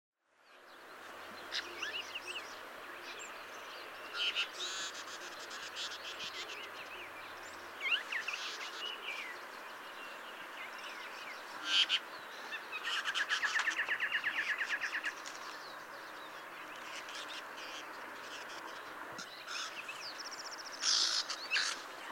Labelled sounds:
Giant Babax (Pterorhinus waddelli)